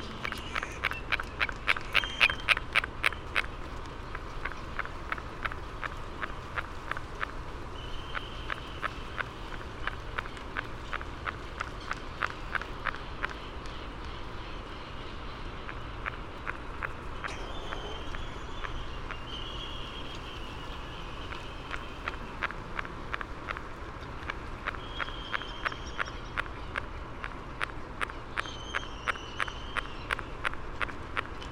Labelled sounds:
White Tern (Gygis alba)
- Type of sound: call